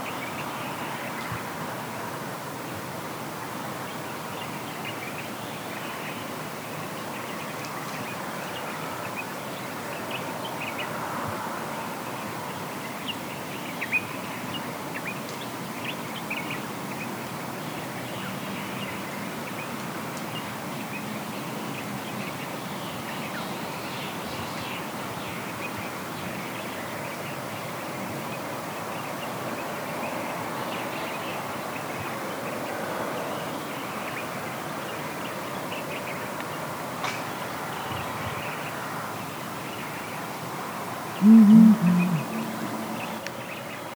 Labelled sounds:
Blakiston's Fish Owl (Bubo blakistoni)
- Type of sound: song